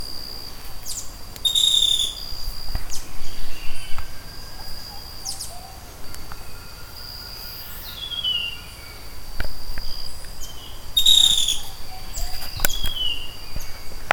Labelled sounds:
Scale-crested Pygmy Tyrant (Lophotriccus pileatus)
- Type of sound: masl approx song
- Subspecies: luteiventris
- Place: El Copal Reserve, Costa Rica
- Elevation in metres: 1000
- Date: 2020-03-12 08:00